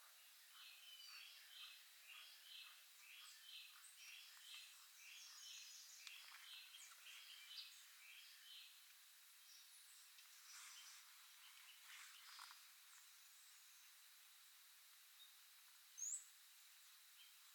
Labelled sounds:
Orange-breasted Fruiteater (Pipreola jucunda)
- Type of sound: call